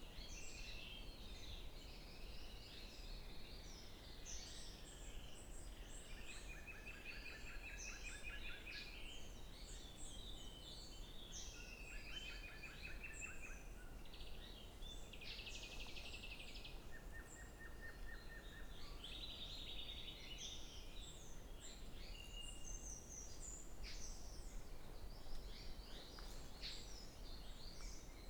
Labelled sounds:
Sepia-brown Wren (Cinnycerthia olivascens)